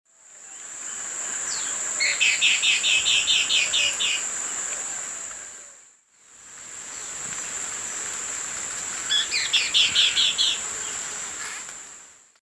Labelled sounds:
Fuscous Flycatcher (Cnemotriccus fuscatus)
- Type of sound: call, alarm? call
- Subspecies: fuscatior
- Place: Pastaza: Kapawi area, left bank Río Pastaza, Ecuador
- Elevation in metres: 250